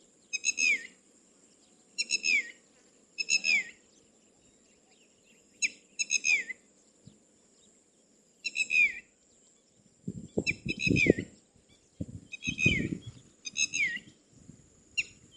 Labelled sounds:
Red-wattled Lapwing (Vanellus indicus)